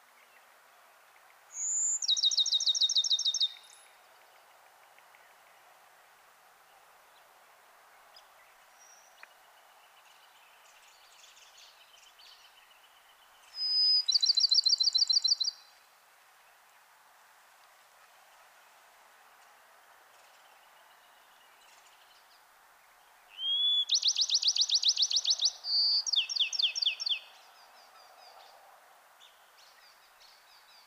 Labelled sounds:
Bachman's Sparrow (Peucaea aestivalis)
- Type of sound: song